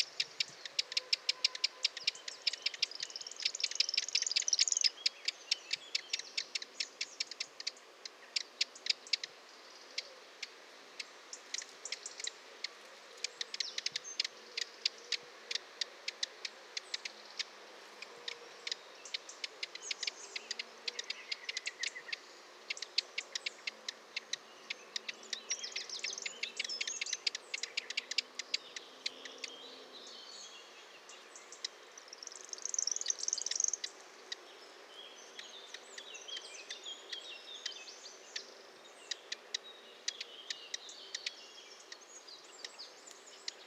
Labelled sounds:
Common Grasshopper Warbler (Locustella naevia)